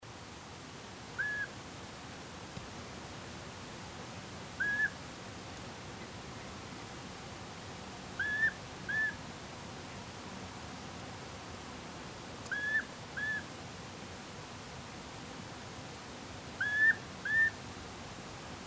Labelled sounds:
Santa Marta Antpitta (Grallaria bangsi)
- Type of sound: song
- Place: Magdalena: San Lorenzo ridge, Sierra Nevada de Santa Marta, Colombia
- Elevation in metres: 2220
- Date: 2007-02-07 09:15
- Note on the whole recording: Humid forest. Krabbe (2008) cut 5. Tape reference: B 72-116